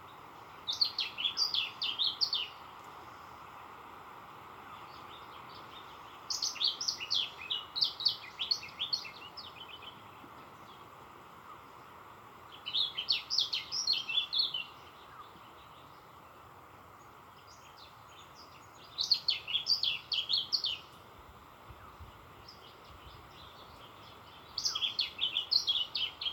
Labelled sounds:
Lemon-bellied Flyrobin (Microeca flavigaster)
- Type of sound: dawn song